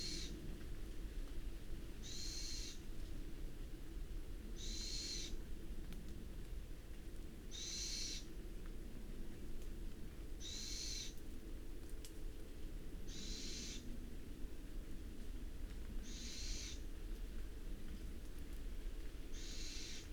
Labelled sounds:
Little Owl (Athene noctua)
- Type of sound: call
- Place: Ryedale District (near Helperthorpe), North Yorkshire, England, United Kingdom
- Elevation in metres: 70
- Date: 2017-07-04 22:11